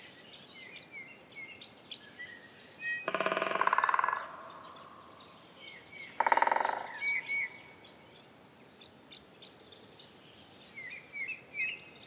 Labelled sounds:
Great Spotted Woodpecker (Dendrocopos major)
- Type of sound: drumming